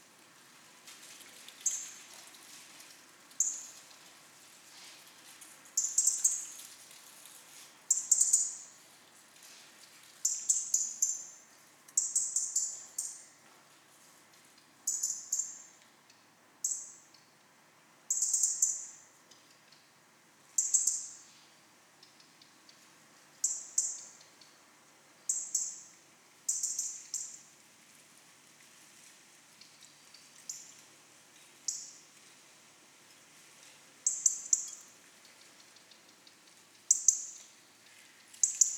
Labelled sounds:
European Robin (Erithacus rubecula)
- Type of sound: call